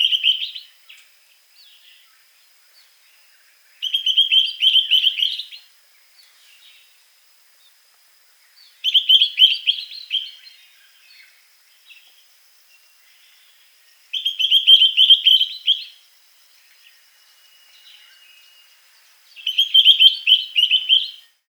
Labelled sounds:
White-browed Scrub Robin (Cercotrichas leucophrys)
- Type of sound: song